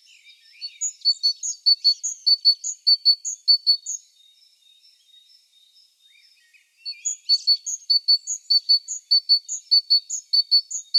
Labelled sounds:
Great Tit (Parus major)
- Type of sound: song